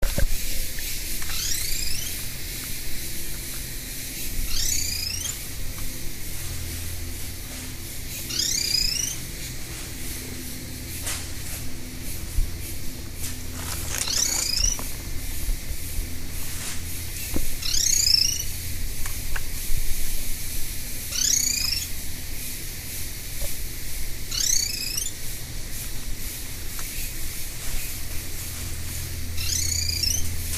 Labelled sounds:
Rufous-breasted Wren (Pheugopedius rutilus)
- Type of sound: alarm call
- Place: Colombia Villavicencio, Meta, Colombia
- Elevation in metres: 650
- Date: 2013-01-25 10:30